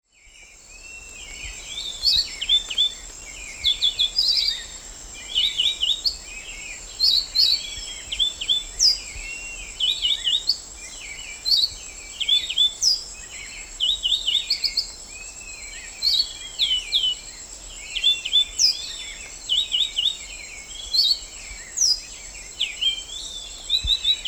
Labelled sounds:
Orange-bellied Euphonia (Euphonia xanthogaster)
- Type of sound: dawn song
- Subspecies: chocoensis
- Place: Esmeraldas: Playa de Oro, village and vicinity, Río Santiago, Ecuador
- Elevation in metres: 60
- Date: 1997-03-07